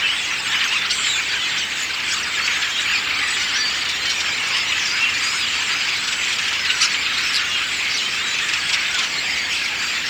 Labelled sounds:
Fieldfare (Turdus pilaris)